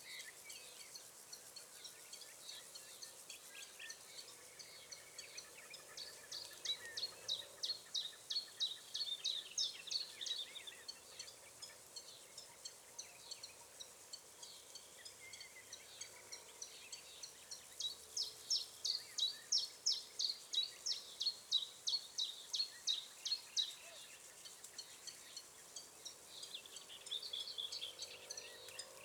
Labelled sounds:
Common Chiffchaff (Phylloscopus collybita)
- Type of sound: song